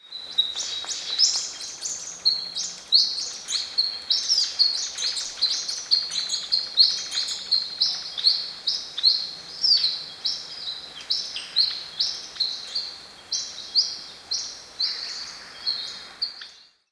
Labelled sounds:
Eastern Spinebill (Acanthorhynchus tenuirostris)
- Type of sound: flight call, song
- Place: Royal National Park, New South Wales, Australia
- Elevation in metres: 100
- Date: 2012-10-18 10:00